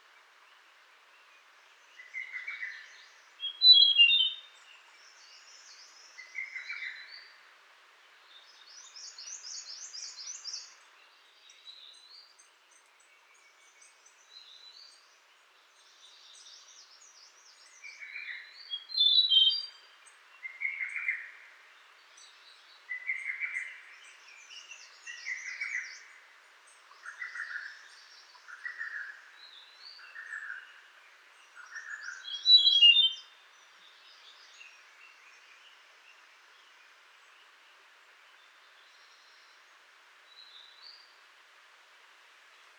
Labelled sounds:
White-tailed Robin (Myiomela leucura)
- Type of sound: song